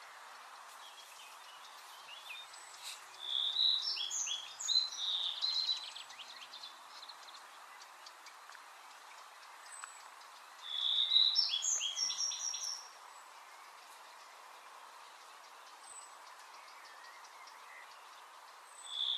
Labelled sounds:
Common Redstart (Phoenicurus phoenicurus)
- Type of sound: song